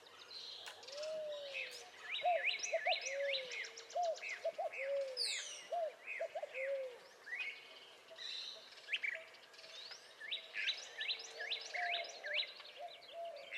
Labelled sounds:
Rose-throated Becard (Pachyramphus aglaiae)
- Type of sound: call